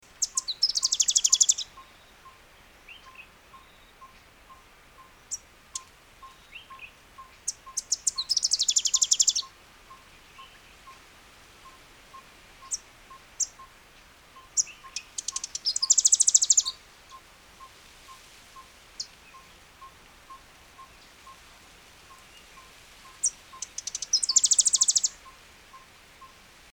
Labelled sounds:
Variable Sunbird (Cinnyris venustus)
- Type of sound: song
- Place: Mwekera Dam, Copperbelt Province, Zambia
- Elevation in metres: 1200
- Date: 2023-09-10